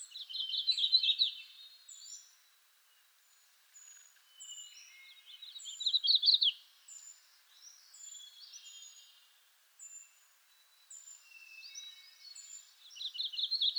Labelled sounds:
Brown Creeper (Certhia americana)
- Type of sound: call